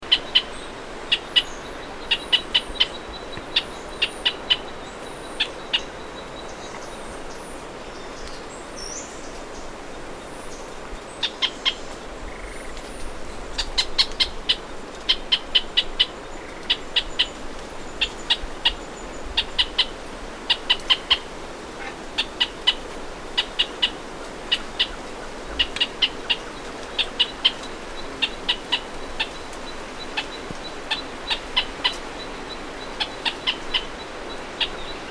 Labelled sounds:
Pinto's Spinetail (Synallaxis infuscata)
- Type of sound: canto
- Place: Mata do Pau Ferro, Areia-PB, Paraíba, Brazil
- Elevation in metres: 555
- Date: 2014-12-20 08:45
- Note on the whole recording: perch-height:2m; distance to observer:3-4m; habitat:Mata Atlântica; recorder:Sony PCM-M10; microphone:Sennheiser ME-066; volume setting:5.5; weather:Ensolarado